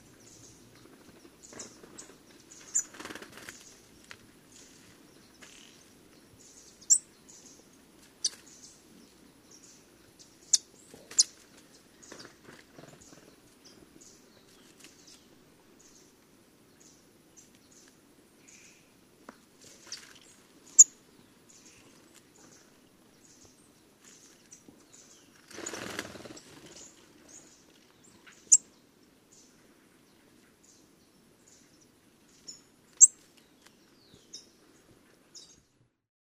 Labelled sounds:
Blue-capped Tanager (Sporathraupis cyanocephala)
- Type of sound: call
- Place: Chamicero del Perijá Proaves Reserve, Cesar, Colombia
- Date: 2021-11-10 16:00